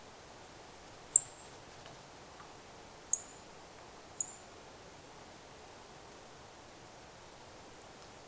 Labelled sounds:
Song Thrush (Turdus philomelos)
- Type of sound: nocturnal flight call
- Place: Arrondissement de Montbard (near Chassey), Côte-d'Or, Bourgogne-Franche-Comté, France
- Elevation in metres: 320
- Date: 2022-10-11 22:46